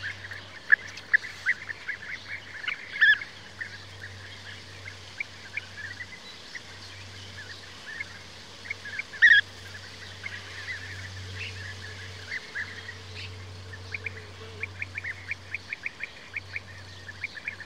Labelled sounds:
European Bee-eater (Merops apiaster)
- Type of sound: call